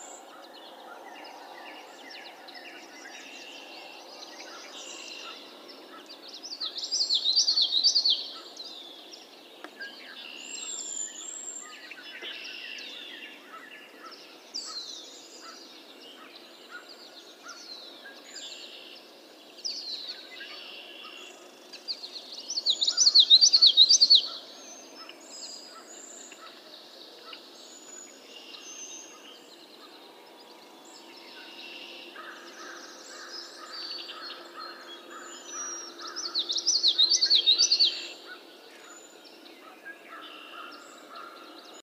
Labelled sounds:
Common Yellowthroat (Geothlypis trichas)
- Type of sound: song